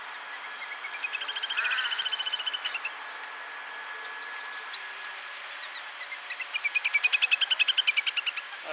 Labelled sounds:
Little Grebe (Tachybaptus ruficollis)
- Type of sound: song
- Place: Limni Agias, Chania, Crete, Greece
- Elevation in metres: 40
- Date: 2014-10-03 09:00